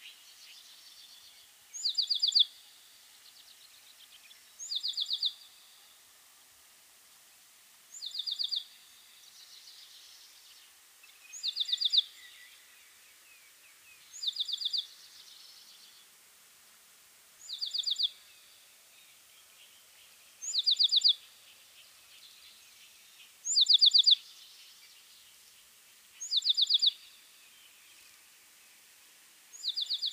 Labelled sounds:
Bewick's Wren (Thryomanes bewickii)
- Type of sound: song